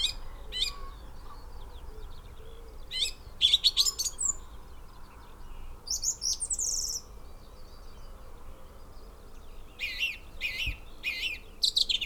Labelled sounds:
Song Thrush (Turdus philomelos)
- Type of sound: song